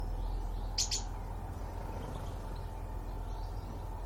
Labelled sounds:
European Goldfinch (Carduelis carduelis)
- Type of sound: call
- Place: Region Hannover (near Uetze), Niedersachsen, Germany
- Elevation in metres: 60
- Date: 2021-09-15 07:54
- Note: Tascam DR-05X –DayMiG recording - not modified